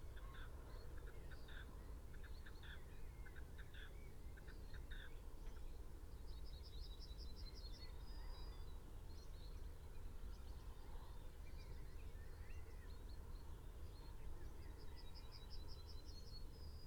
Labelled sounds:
Red-legged Partridge (Alectoris rufa)
- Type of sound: call